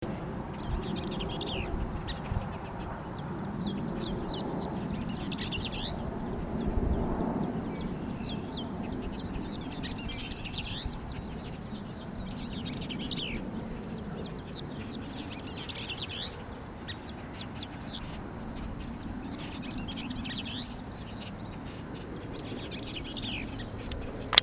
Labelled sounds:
Bell's Vireo (Vireo bellii)
- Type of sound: song
- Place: Frisco, Denton County, Texas, United States
- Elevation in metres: 170
- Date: 2018-06-19 09:30